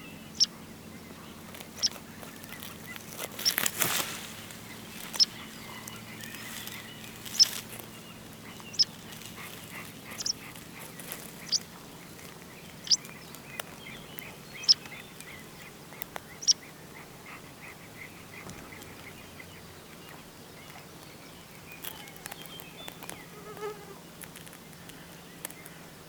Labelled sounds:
White Wagtail (Motacilla alba)
- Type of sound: call